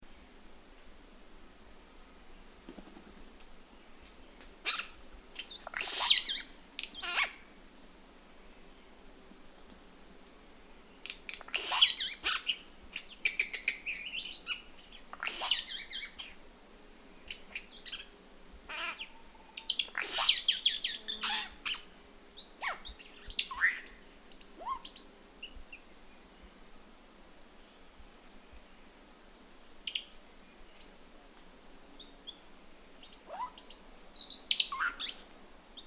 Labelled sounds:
Yellow-rumped Cacique (Cacicus cela)
- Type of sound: song
- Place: Saracá Taquera National Forest, State of Pará, Brazil
- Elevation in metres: 170
- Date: 2020-11-18 07:00